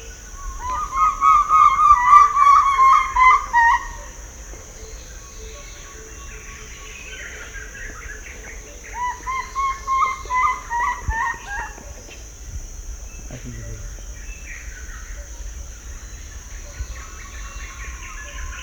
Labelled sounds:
Red-billed Dwarf Hornbill (Lophoceros camurus)
- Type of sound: song